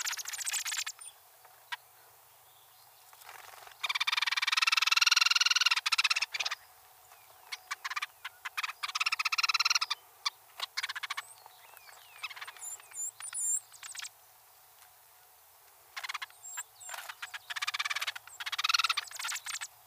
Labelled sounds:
Rufous-crowned Sparrow (Aimophila ruficeps)
- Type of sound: call